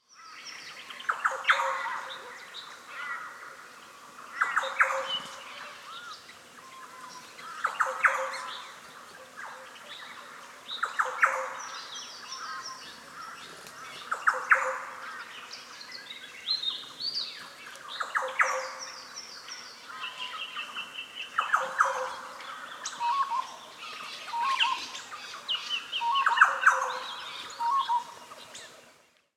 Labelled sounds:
Green Oriole (Oriolus flavocinctus)
- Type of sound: song
- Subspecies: flavotinctus
- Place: Mango Lagoon, Oyala-Thumotang NP, Queensland, Australia
- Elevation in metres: 80
- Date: 2018-08-30 09:00